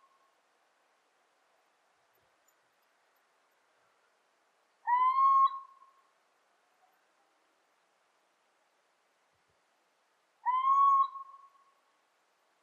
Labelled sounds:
Little Owl (Athene noctua)
- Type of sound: flight call